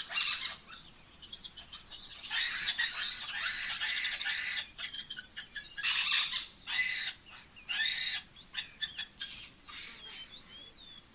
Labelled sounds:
Lesser Kestrel (Falco naumanni)